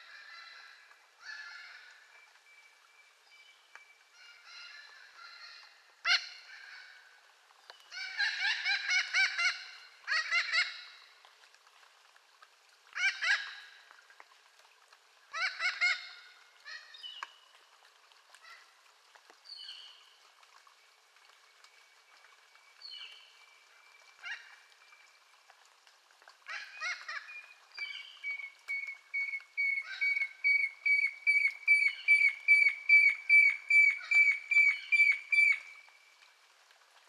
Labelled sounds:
Eared Quetzal (Euptilotis neoxenus)
- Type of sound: song